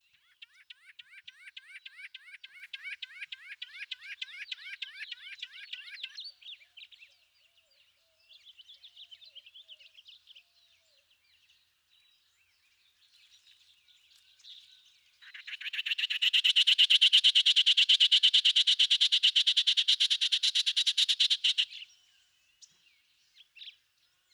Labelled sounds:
Boucard's Wren (Campylorhynchus jocosus)
- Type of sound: song
- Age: adult
- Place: San Pablo Etla, San Pablo Etla, Oaxaca, Mexico
- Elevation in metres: 1700
- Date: 2021-04-02 07:30